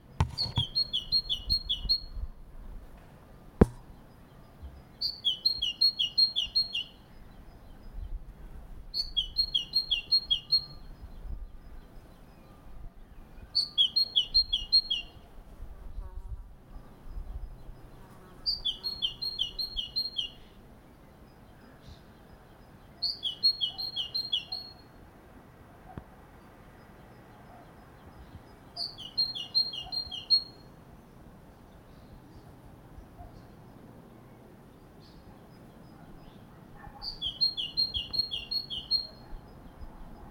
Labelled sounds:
Great Tit (Parus major)
- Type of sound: song
- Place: Cork, Cork City, County Cork, Ireland
- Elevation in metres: 70
- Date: 2017-05-19 11:00